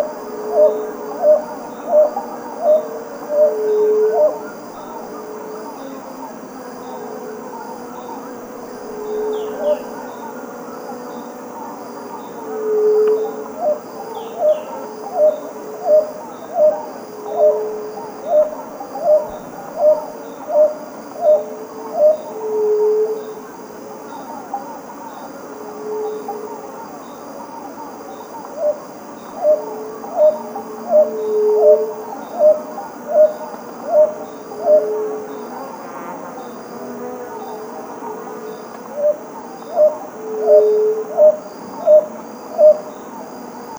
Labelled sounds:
Plain-breasted Ground Dove (Columbina minuta)
- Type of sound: canto